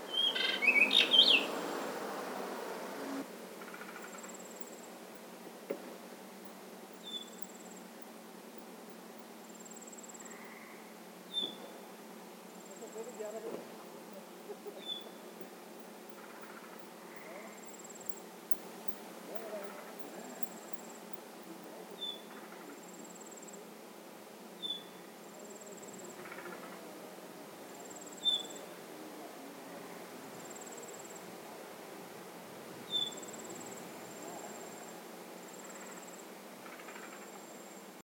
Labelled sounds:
Little Rock Thrush (Monticola rufocinereus)